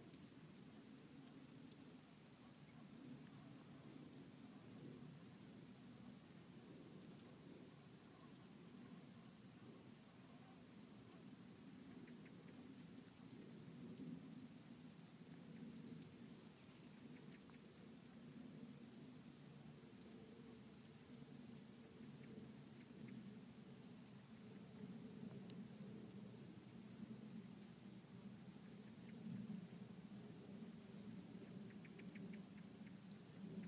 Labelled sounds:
Dunnock (Prunella modularis)